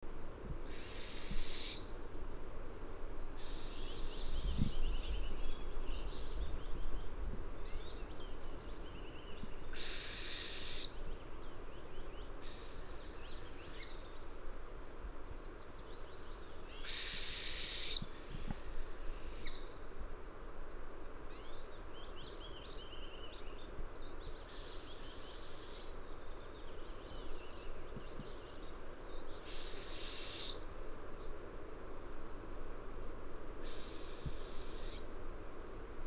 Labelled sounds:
Northern Hawk-Owl (Surnia ulula)
- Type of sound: begging call
- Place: Inari, Pohjois-Lappi, Lapland, Finland
- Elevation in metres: 130
- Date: 2004-06-15